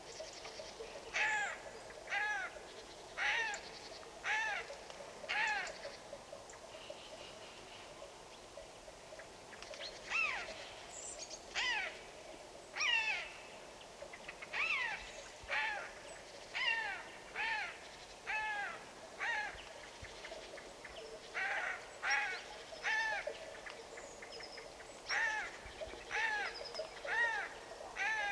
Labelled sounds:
Eurasian Jay (Garrulus glandarius)